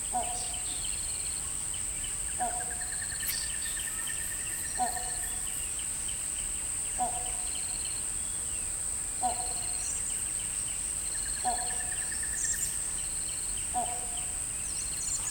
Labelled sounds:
Great Hornbill (Buceros bicornis)